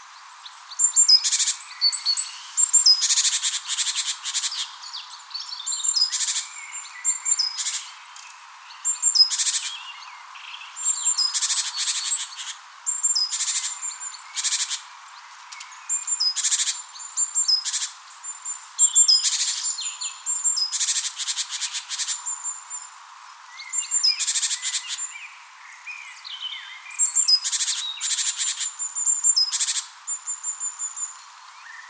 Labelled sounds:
Great Tit (Parus major)
- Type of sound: alarm call